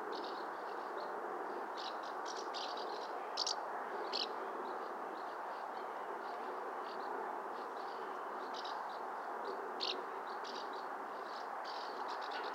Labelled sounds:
Common House Martin (Delichon urbicum)
- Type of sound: flight call